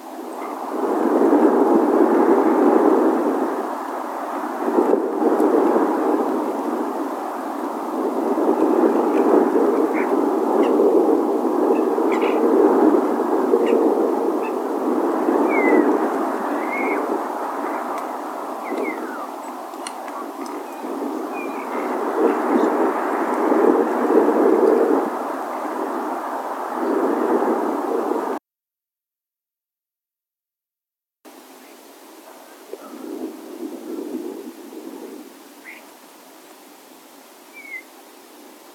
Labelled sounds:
Common Starling (Sturnus vulgaris)